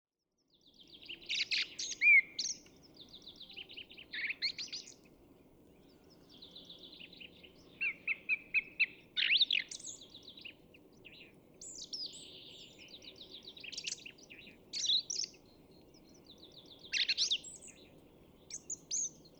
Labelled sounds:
Song Thrush (Turdus philomelos)
- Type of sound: song
- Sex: male
- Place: Furnes, Hosbjor, county of Hedmark, Norway
- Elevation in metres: 420
- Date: 2014-04-11 07:30